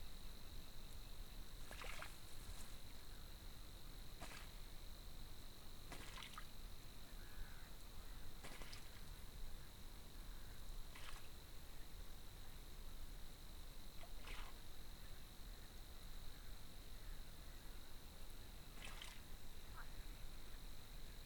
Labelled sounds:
Baillon's Crake (Zapornia pusilla)
- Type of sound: Grooming sound
- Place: Arrondissement d'Abbeville (near Ponthoile), Somme, Hauts-de-France, France
- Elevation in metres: 0
- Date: 2021-06-26 00:38
- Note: I don't know if this recording has its place on xeno-canto, but it is probably the sound of an adult grooming of Marouette de Baillon